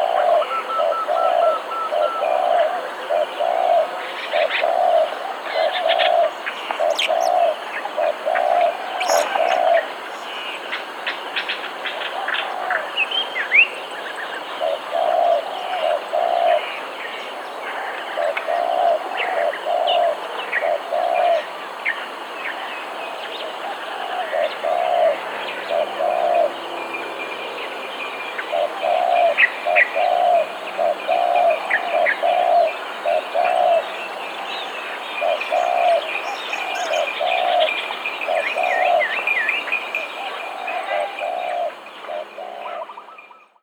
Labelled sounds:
Spotted Dove (Spilopelia chinensis)
- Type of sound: call